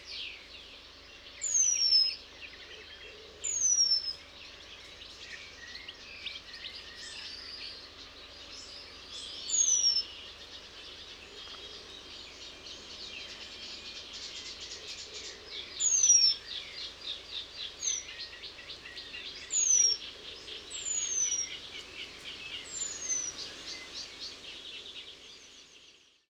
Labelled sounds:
Eurasian Penduline Tit (Remiz pendulinus)
- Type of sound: call